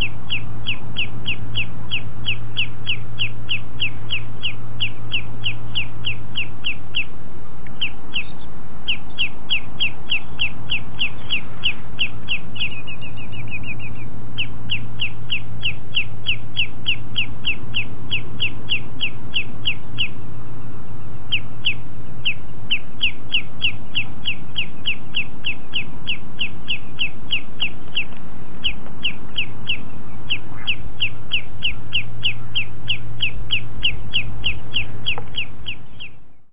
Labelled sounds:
Lesser Yellowlegs (Tringa flavipes)
- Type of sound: alarm call